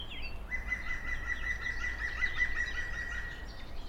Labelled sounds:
European Green Woodpecker (Picus viridis)
- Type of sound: call
- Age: adult, uncertain
- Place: Rome, Metropolitan City of Rome, Lazio, Italy
- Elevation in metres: 60
- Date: 2022-03-21 11:00